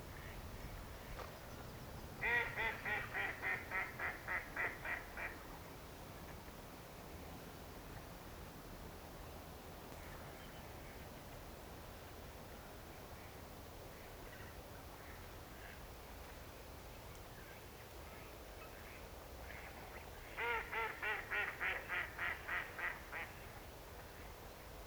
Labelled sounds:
Mallard (Anas platyrhynchos)
- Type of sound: call
- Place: Bratislava, Bratislava IV, Bratislava Region, Slovakia
- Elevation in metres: 140
- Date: 2023-02-11 13:00
- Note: flocks on the river, cloudy, +7 degrees Celsius, the Morava river, high-passed